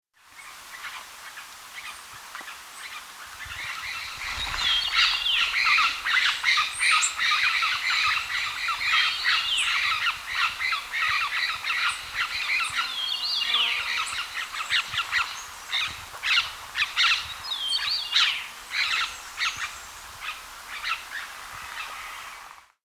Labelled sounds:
Flame-winged Parakeet (Pyrrhura calliptera)
- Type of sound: call
- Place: Parque Nacional Chingazo, Cundinamarca, Colombia
- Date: 2010-01-09 09:20
- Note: First perched, then taking off